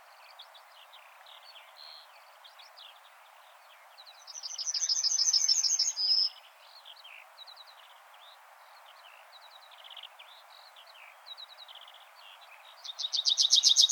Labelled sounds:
Yellowhammer (Emberiza citrinella)
- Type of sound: song